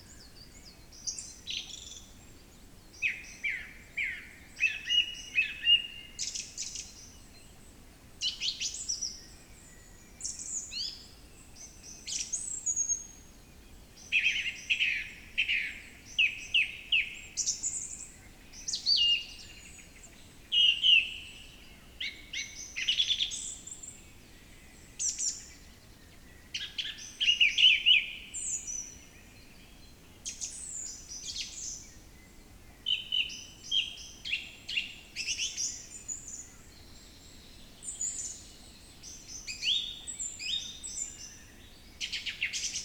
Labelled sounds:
Song Thrush (Turdus philomelos)
- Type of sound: song